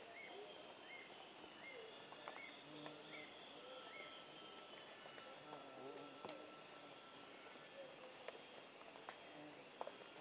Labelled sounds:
Sclater's Antwren (Myrmotherula sclateri)
- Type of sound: song